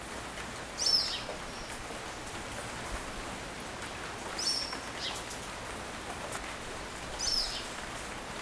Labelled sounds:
Social Flycatcher (Myiozetetes similis)
- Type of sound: call
- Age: adult
- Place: São Sebastião, Praia da Juréia São Paulo-SP Brasil, Brazil
- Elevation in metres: 10
- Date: 2022-09-28 6:56
- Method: in the hand